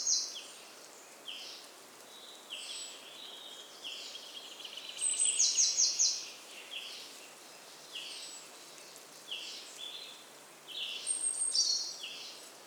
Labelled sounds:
Eurasian Blue Tit (Cyanistes caeruleus)
- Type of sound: song